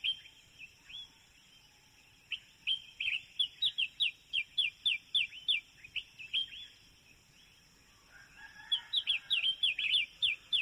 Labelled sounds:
Splendid Sunbird (Cinnyris coccinigastrus)
- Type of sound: song